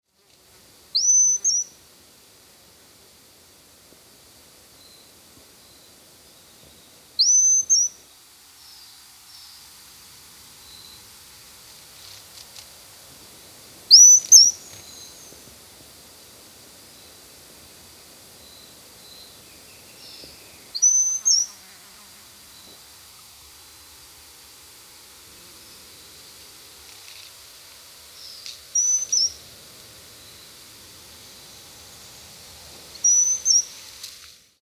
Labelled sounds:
Buff-throated Purpletuft (Iodopleura pipra)
- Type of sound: song
- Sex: male
- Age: adult
- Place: Boa Nova, Bahia, Brazil
- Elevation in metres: 1000
- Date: 2020-07-15 08:00